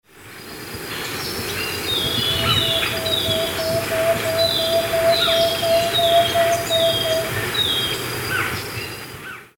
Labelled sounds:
Plain-backed Antpitta (Grallaria haplonota)
- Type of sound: song
- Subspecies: chaplinae
- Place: Napo: km 11.6 Narupa-Loreto road, Ecuador
- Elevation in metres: 1350
- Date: 1995-11-24 09:00